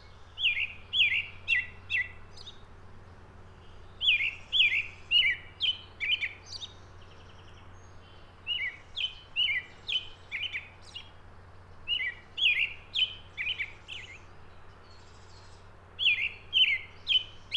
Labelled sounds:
American Robin (Turdus migratorius)
- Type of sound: song